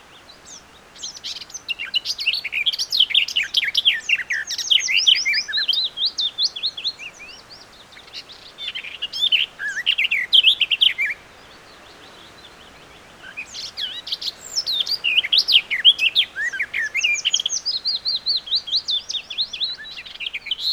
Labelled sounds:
Garden Warbler (Sylvia borin)